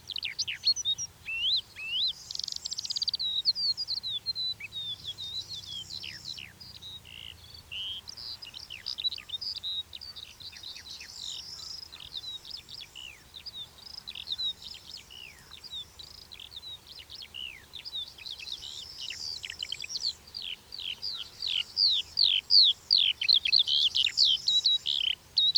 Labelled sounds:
Eurasian Skylark (Alauda arvensis)
- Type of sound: song